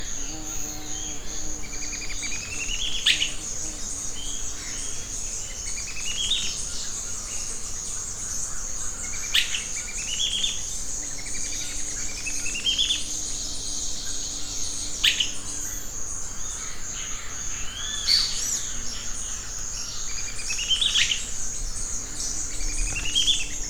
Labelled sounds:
Mouse-colored Tyrannulet (Phaeomyias murina)
- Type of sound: song
- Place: Isla Riberalta, Beni, BO, Bolivia
- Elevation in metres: 150
- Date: 2005-11-14 06:49
- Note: track T431. Certainty: 95%. Habitat: A few mid-stature trees in tall Cecropia woodland. Weather: Clear, humid. Perch height: 12m. Distance to observer: 15m. Id-ed by: Sight. Sex of main vocalizer: Pair. Number vocalizing: 2